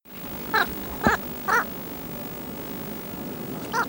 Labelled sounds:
Squacco Heron (Ardeola ralloides)
- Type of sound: flight call
- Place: East Khwar, Salalah, Oman
- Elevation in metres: 0
- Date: 2013-01-08 17:00